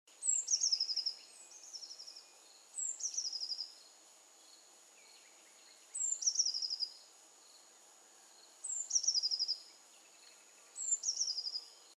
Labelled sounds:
Eurasian Blue Tit (Cyanistes caeruleus)
- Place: Portugal São Facundo, Abrantes, Portugal
- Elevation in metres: 250
- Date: 2012-05-05 10:00